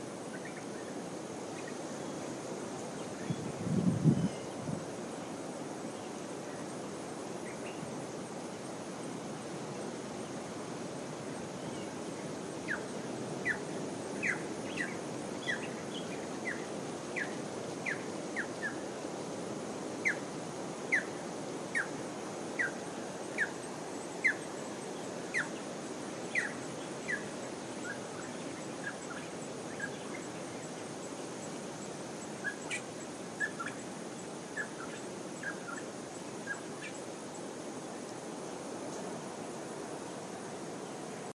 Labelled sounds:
Polynesian Wattled Honeyeater (Foulehaio carunculatus)
- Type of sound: song